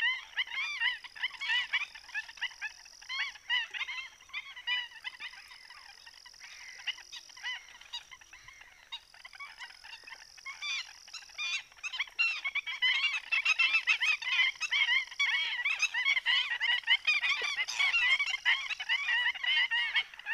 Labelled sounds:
Black-winged Stilt (Himantopus himantopus)